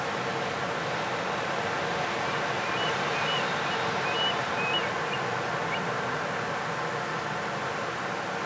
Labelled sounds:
Eurasian Stone-curlew (Burhinus oedicnemus)
- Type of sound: nocturnal flight call
- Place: Montpellier, Hérault, Occitanie, France
- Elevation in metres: 40
- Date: 2024-02-09 00:03